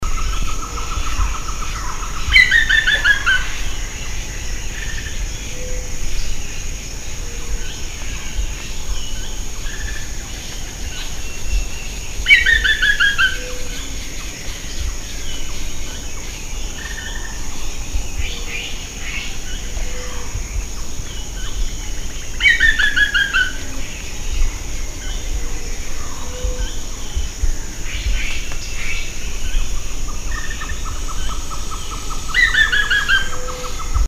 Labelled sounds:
Rufous Twistwing (Cnipodectes superrufus)
- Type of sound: vocalisation #2
- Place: Extrema, Bolivia
- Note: ML 124453,First record for Bolivia. see Tobias et al The Wilson Journal of Ornithology 120(1):38–49, 2008